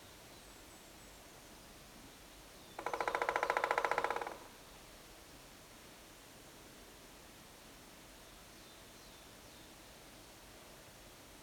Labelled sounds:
Eurasian Three-toed Woodpecker (Picoides tridactylus)
- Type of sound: drumming